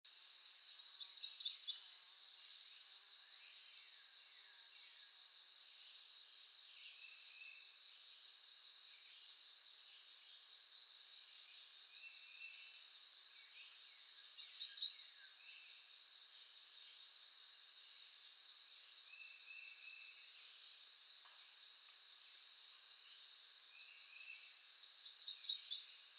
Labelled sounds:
American Redstart (Setophaga ruticilla)
- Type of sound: vesper song
- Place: Greer Crossing Campground, Mark Twain NF, Missouri, United States
- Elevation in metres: 180
- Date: 2023-05-09 18:29